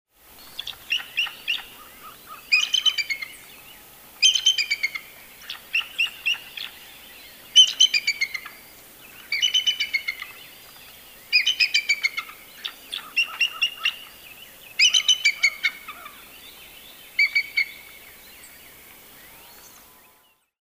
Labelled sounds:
Bald Eagle (Haliaeetus leucocephalus)
- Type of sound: call
- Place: River Lakes Conservation Area near Viera, Brevard Co, Florida, United States
- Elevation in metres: 0
- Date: 2019-01-08 06:51
- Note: pre-dawn, still too dark to see, at location where two adults are at nest